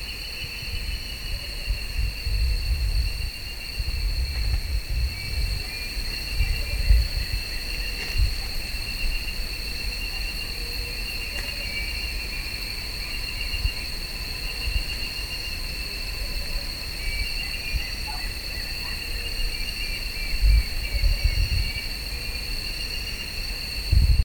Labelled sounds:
Pavonine Cuckoo (Dromococcyx pavoninus)
- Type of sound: song